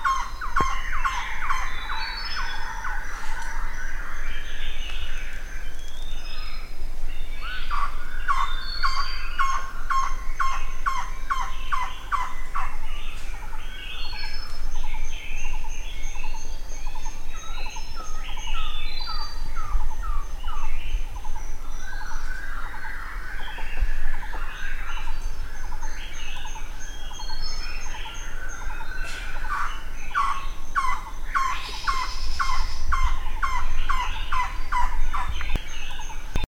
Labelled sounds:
Red-headed Trogon (Harpactes erythrocephalus)
- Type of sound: song